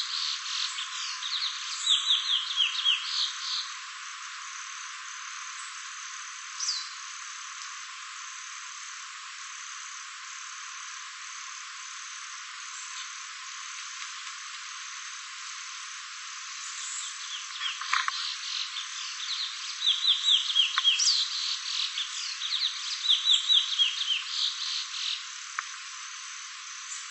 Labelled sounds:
Chestnut-bellied Seed Finch (Sporophila angolensis)
- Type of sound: song